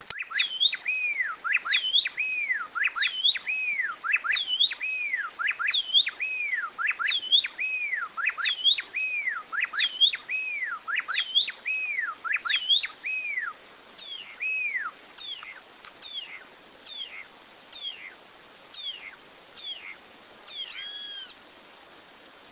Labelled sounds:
Moustached Wren (Pheugopedius genibarbis)
- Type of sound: song
- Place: Reserva Ecológica de Guapiaçu, RJ, Brazil
- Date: 2007-08-19 16:49